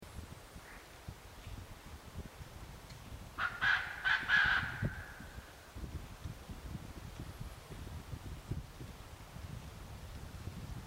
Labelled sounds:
Koklass Pheasant (Pucrasia macrolopha)
- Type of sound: call
- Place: Sarahan, Shimla, Himachal Pradesh, India
- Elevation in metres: 2200
- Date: 2016-10-28 06:30